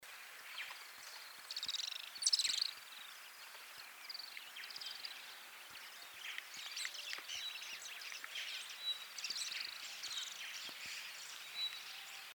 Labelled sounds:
Little Swift (Apus affinis)
- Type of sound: flight call
- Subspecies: aerobates
- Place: Samburu National Reserve, Samburu County, Kenya
- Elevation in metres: 950
- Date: 2018-11-18 06:14